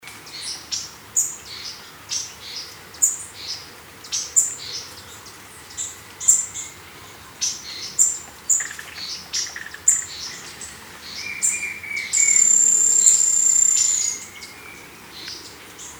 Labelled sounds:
Ochre-collared Piculet (Picumnus temminckii)
- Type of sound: call, song
- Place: Estrada da Graciosa, Paraná state, Brazil
- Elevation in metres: 850
- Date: 2002-07-03 07:51
- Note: Montane fores